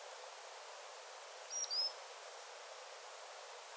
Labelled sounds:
Common Sandpiper (Actitis hypoleucos)
- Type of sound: nocturnal flight call
- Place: Lasseubetat, Pyrénées-Atlantiques, Nouvelle-Aquitaine, France
- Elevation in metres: 300
- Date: 2023-07-30 04:10